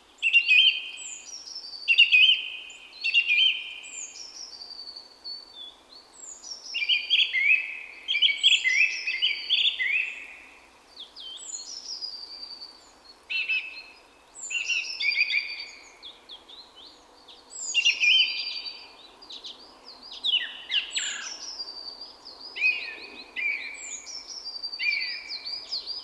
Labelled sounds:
Song Thrush (Turdus philomelos)
- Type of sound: song